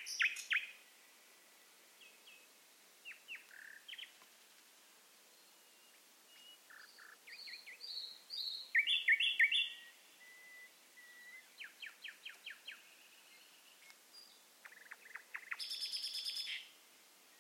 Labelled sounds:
Common Nightingale (Luscinia megarhynchos)
- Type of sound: song